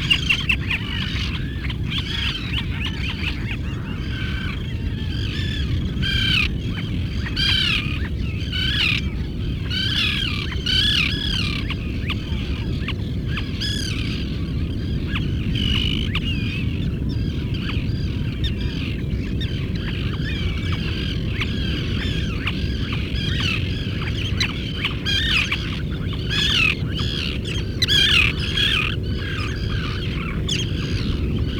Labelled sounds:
Semipalmated Plover (Charadrius semipalmatus)
- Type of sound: call